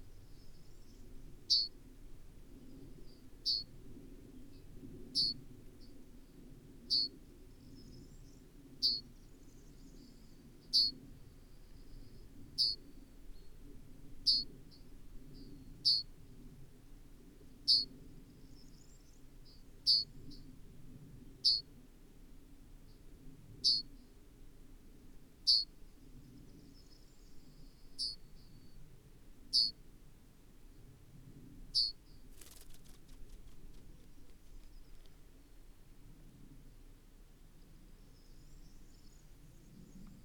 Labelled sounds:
Yellowhammer (Emberiza citrinella)
- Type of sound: call